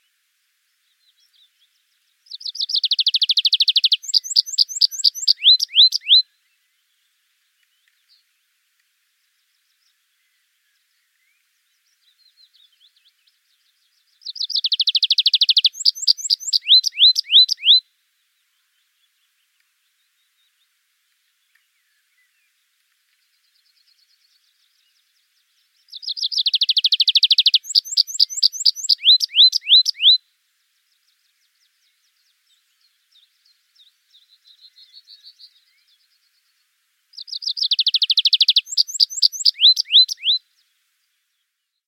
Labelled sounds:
Tree Pipit (Anthus trivialis)
- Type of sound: song